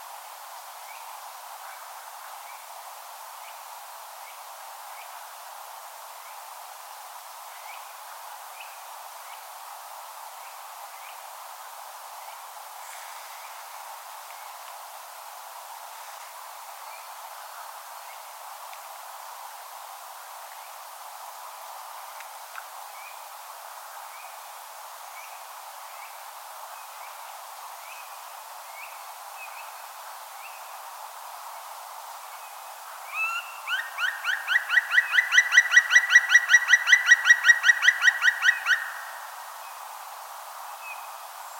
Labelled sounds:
Black Woodpecker (Dryocopus martius)
- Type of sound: song